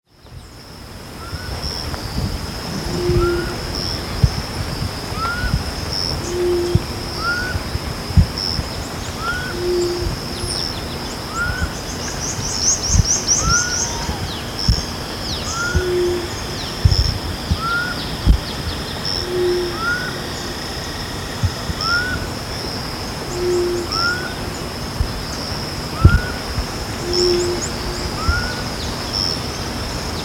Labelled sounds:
White-faced Nunbird (Hapaloptila castanea)
- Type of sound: song
- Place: Carchi: Chilma, Ecuador
- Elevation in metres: 2335
- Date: 2002-02-11 08:20